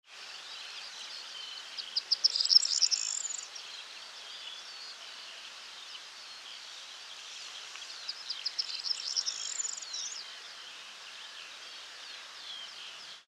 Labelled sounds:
Corn Bunting (Emberiza calandra)
- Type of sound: song
- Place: Freising (near Eching), Oberbayern, Bayern, Germany
- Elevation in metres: 480
- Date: 2021-05-26 11:30
- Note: Lowcut at 1 khz and Hicut at 10 khz. I cut out 1 second in the middle